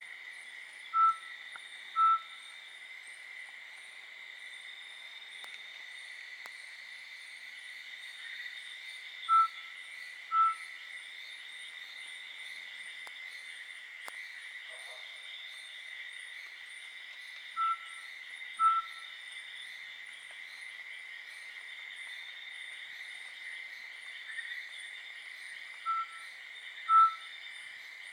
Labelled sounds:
Mountain Scops Owl (Otus spilocephalus)
- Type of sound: song
- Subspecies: luciae
- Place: Gunung Alab Resort, Crocker Range NP, Sabah, Borneo, Malaysia
- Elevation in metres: 1800
- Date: 2009-07-06 22:40